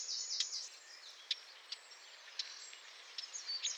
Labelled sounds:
Marsh Warbler (Acrocephalus palustris)
- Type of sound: "tek", call, flight call
- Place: Gif-sur-Yvette, Essonne, Île-de-France, France
- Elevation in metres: 60
- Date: 2020-05-22 06:00